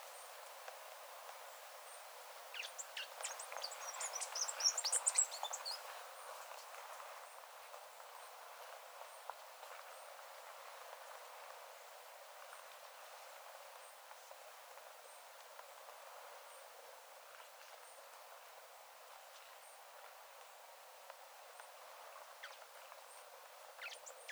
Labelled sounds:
Rufous-browed Hemispingus (Poospiza rufosuperciliaris)